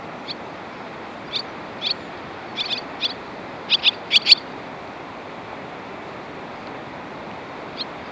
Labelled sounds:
Barn Swallow (Hirundo rustica)
- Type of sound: flight call
- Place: Ouessant, Finistère, Bretagne, France
- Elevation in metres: 30
- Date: 2020-08-17 07:00